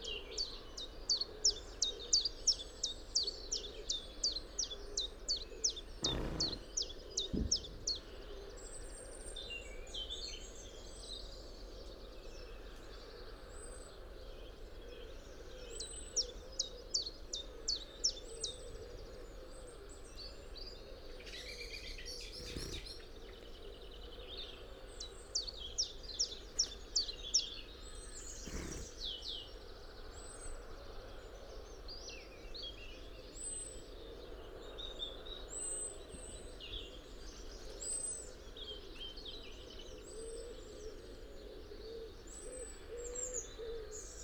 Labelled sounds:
Common Chiffchaff (Phylloscopus collybita)
- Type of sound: song